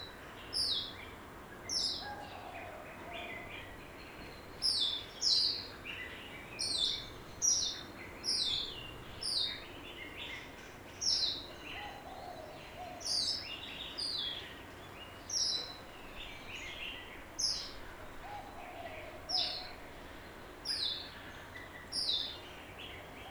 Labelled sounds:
Chestnut-flanked White-eye (Zosterops erythropleurus)
- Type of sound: call